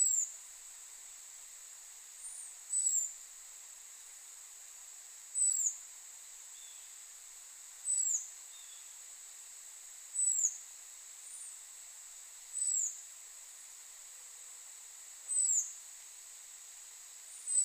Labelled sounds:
American Robin (Turdus migratorius)
- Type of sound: alarm call